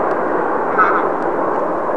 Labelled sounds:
Tundra Bean Goose (Anser serrirostris)
- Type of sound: call
- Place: Nestucca Bay NWR, Tillamook County, Oregon, United States
- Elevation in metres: 0
- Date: 2015-02-15 16:30
- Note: Documentation of a known vagrant calling while on the ground in a flock of Canada (occidentalis) and Cackling (taverneri and minima). Spent most of the time feeding but the flock became agitated (gun shots nearby) and the bird called. Unfortunately near a highway and the call is in the background highway noise, but ran a high pass filter and then amplified